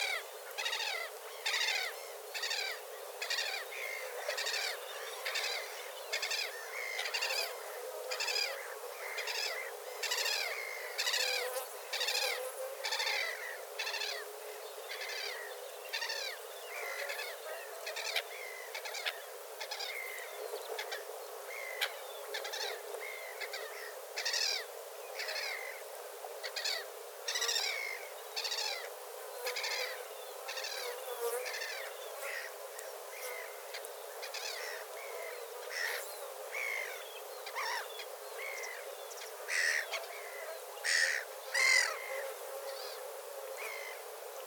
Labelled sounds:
Black-headed Gull (Chroicocephalus ridibundus)